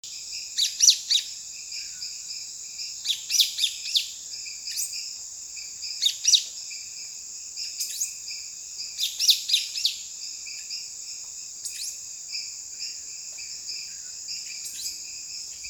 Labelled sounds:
Yellow-green Grosbeak (Caryothraustes canadensis)
- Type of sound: call, song
- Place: Camp Bonaventure, French Guiana
- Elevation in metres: 60
- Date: 2023-01-18 00:00
- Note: Normalised (-3dB)